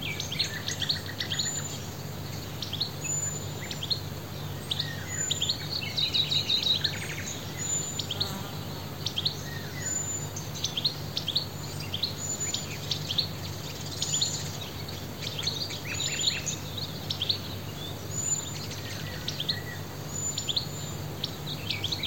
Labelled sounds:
European Goldfinch (Carduelis carduelis)
- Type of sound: call